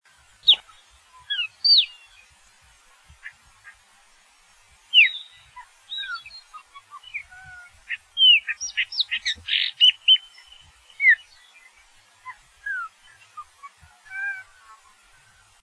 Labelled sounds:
Chopi Blackbird (Gnorimopsar chopi)
- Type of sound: song
- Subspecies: sulcirostris
- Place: Fazenda Baixo da Lasca, Francisco Sá, Minas Gerais, Brazil
- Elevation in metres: 650
- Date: 2001-07-19 14:30
- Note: Song of one solitary individual